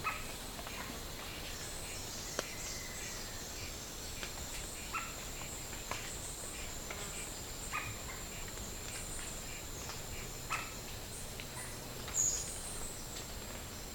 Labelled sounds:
Pompadour Cotinga (Xipholena punicea)